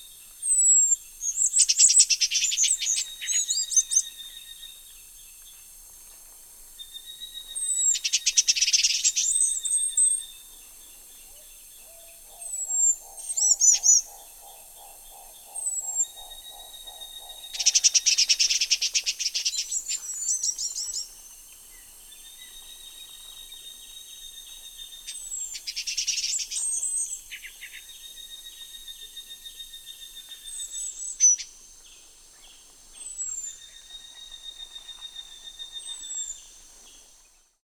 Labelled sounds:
Yellow-eyed Black Flycatcher (Melaenornis ardesiacus)